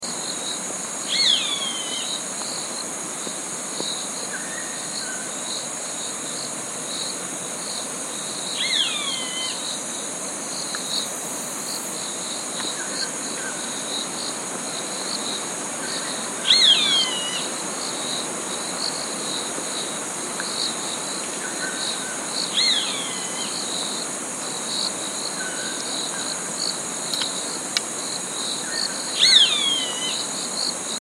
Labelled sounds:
Roadside Hawk (Rupornis magnirostris)
- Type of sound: call
- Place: Puntarenas, Costa Rica
- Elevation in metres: 260
- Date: 2012-08-18 13:30